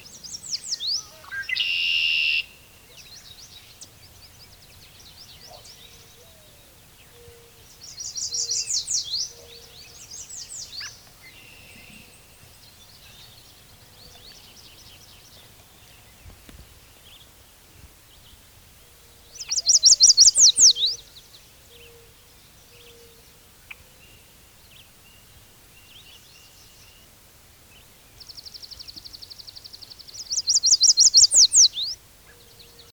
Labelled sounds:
American Yellow Warbler (Setophaga aestiva)